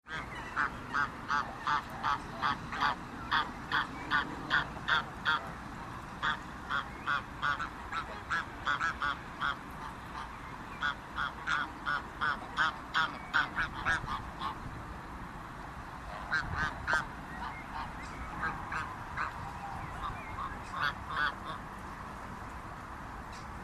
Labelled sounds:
Greylag Goose (Anser anser)
- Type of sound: call
- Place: Genneper Parken, Eindhoven, Noord-Brabant, Netherlands
- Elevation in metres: 20
- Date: 2019-04-17 17:09